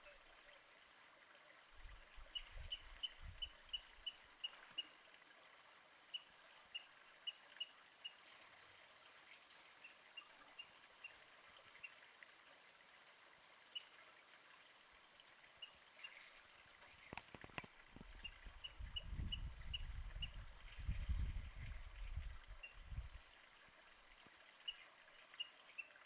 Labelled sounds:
Water Rail (Rallus aquaticus)
- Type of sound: call